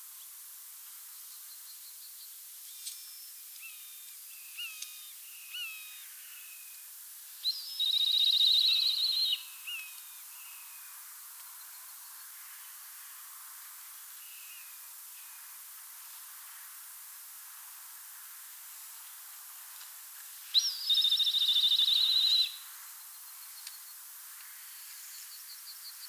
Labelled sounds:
Black Kite (Milvus migrans)